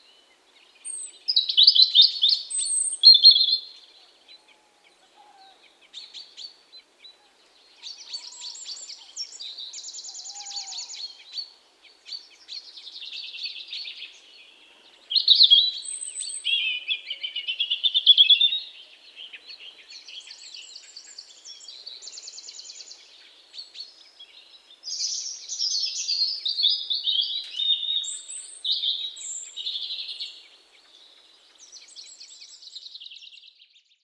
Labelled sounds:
European Robin (Erithacus rubecula)
- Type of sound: song